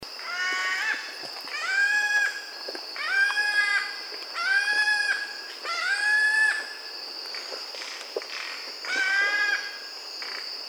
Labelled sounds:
Guianan Toucanet (Selenidera piperivora)
- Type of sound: call, song
- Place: Brownsberg, Suriname
- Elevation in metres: 460
- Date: 2011-03-16 09:55
- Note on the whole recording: Natural vocalizations from four birds about 25-30m up in tall trees on steep slope. Could not see what behavior accompanied the whining vocalization